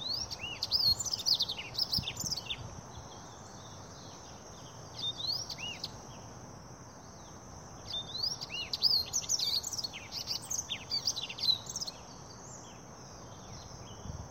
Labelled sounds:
Streaky Seedeater (Crithagra striolata)
- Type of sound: song